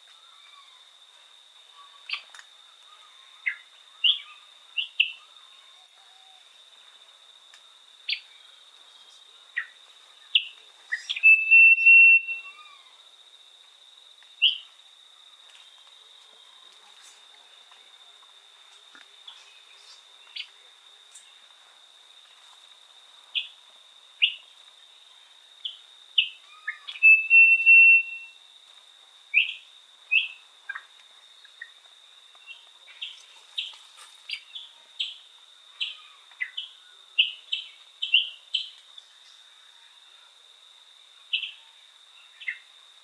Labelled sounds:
Scaly-breasted Illadopsis (Illadopsis albipectus)